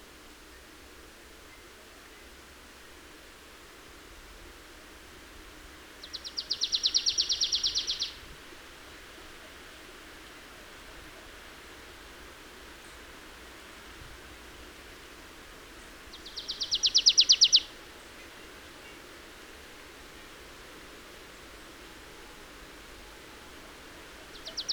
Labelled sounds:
Marsh Tit (Poecile palustris)
- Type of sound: song